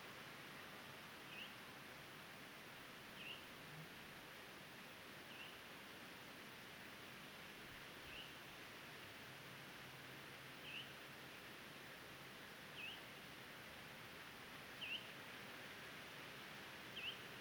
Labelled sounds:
Spotted Redshank (Tringa erythropus)